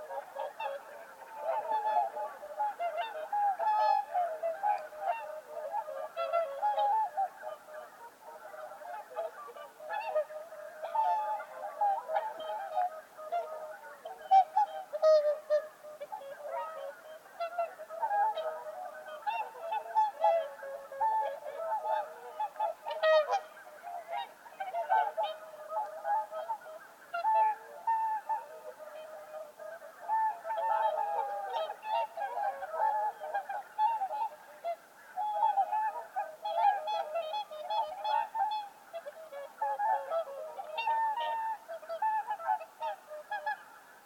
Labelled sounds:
Whooper Swan (Cygnus cygnus)